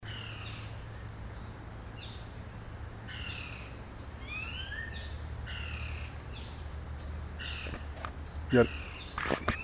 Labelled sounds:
Collared Trogon (Trogon collaris)
- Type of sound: call
- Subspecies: puella
- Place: Parque Nacional Cerro Azul Meámbar, Honduras
- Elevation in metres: 1600
- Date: 2015-10-03 09:30